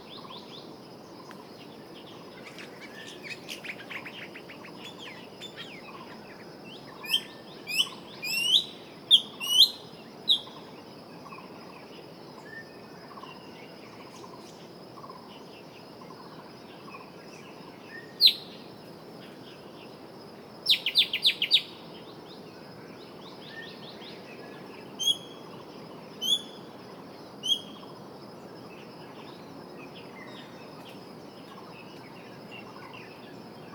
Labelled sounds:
Bronzed Drongo (Dicrurus aeneus)
- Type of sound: call